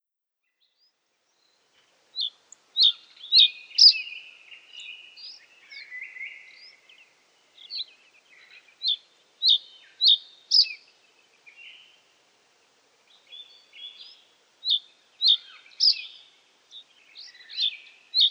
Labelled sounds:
Common Reed Bunting (Emberiza schoeniclus)
- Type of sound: song
- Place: Gransjön, Vilhelmina Municipality, Västerbotten County, Sweden
- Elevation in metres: 550
- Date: 2022-06-07 23:00